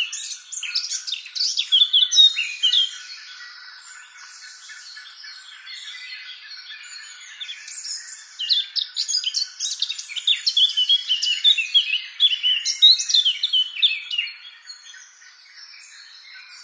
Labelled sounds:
Eurasian Blackcap (Sylvia atricapilla)
- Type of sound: song